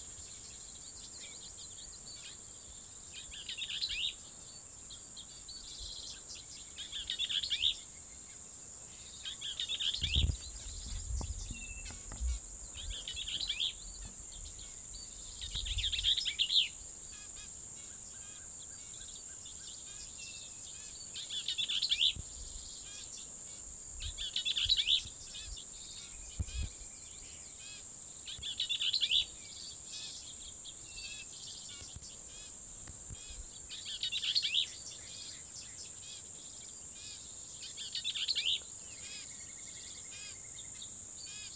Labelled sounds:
Bell's Vireo (Vireo bellii)